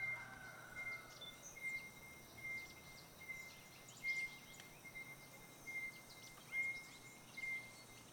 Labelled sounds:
Stripe-breasted Wren (Cantorchilus thoracicus)
- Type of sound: call
- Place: Alajuela, Provincia de Alajuela, Costa Rica
- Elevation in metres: 950
- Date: 2018-11-28 07:00